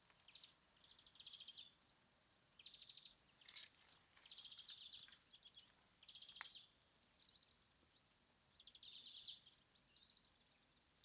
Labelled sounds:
European Greenfinch (Chloris chloris)
- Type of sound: song
- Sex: male
- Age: adult
- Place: Karmilos Hill, Chania, Crete, Decentralized Administration of Crete, Greece
- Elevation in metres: 90
- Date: 2024-01-25 08:33